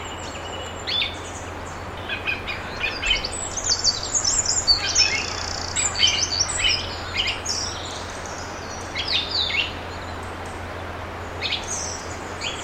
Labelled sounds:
Song Thrush (Turdus philomelos)
- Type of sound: subsong